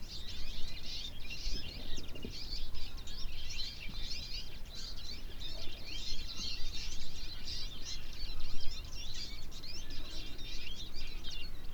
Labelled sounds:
Twite (Linaria flavirostris)
- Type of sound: call